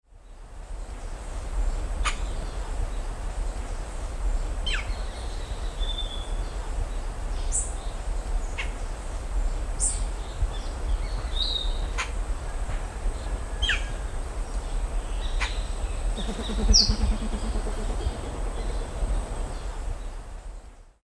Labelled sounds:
Giant Cowbird (Molothrus oryzivorus)
- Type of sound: call
- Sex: male
- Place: Esmeraldas: Playa de Oro, village and vicinity, Río Santiago, Ecuador
- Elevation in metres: 60
- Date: 1997-12-03